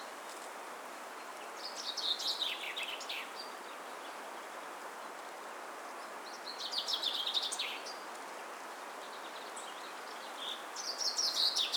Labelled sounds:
Common Chaffinch (Fringilla coelebs)
- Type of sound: song